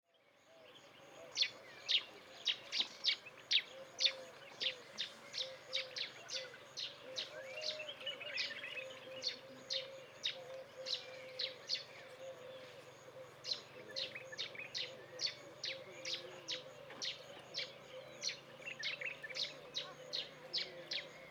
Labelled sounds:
Dead Sea Sparrow (Passer moabiticus)
- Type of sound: song
- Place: Dez Protected Area, Iran
- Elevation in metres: 40
- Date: 2017-04-13 18:09